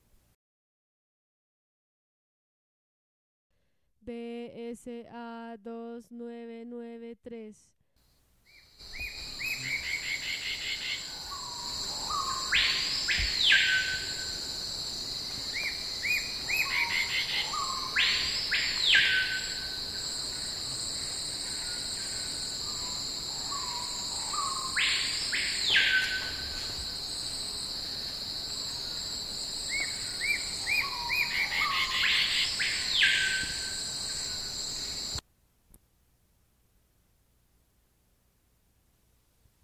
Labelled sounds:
Pearly Antshrike (Megastictus margaritatus)